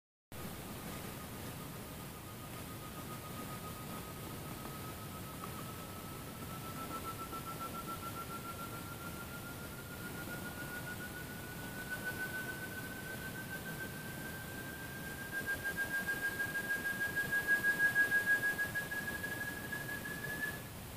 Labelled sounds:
Cryptic Antthrush (Chamaeza meruloides)
- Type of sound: song
- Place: Intervales State Park, Guapiara, São Paulo State, Brazil
- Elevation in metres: 850
- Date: 2016-06-16 9:45